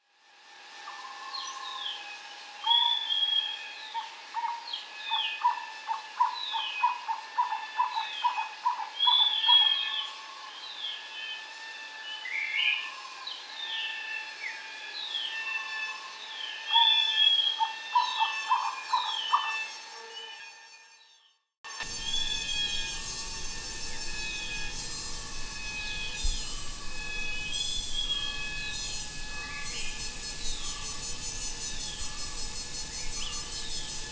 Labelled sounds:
Asian Barred Owlet (Glaucidium cuculoides)
- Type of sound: song
- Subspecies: delacouri
- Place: Nahm Dong park, Ban Xiang, Luang Prabang, Laos
- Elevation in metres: 550
- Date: 2021-04-13 07:45